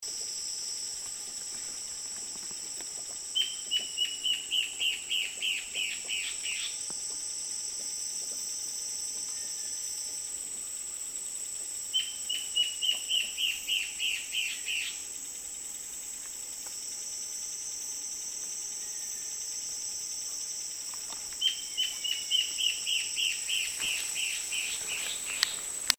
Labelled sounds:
Peruvian Warbling Antbird (Hypocnemis peruviana)
- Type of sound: song
- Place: Finca Las Delicias - Valparaíso, Caquetá, Colombia
- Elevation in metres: 240
- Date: 2021-04-04 10:00